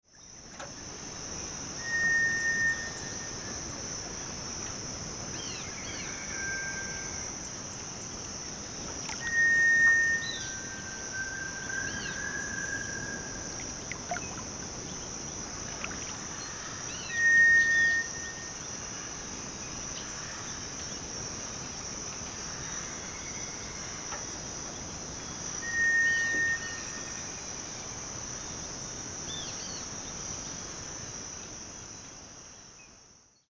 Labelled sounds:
Cinereous Tinamou (Crypturellus cinereus)
- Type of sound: Song
- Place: Maripasoula, Grand Inini, French Guiana
- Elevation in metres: 90
- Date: 2011-10-06